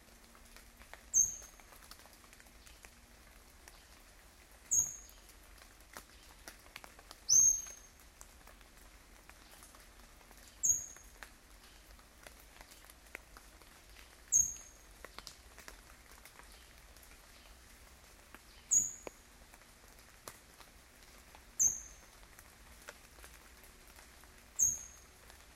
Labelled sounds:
Yellowish Flycatcher (Empidonax flavescens)
- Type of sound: call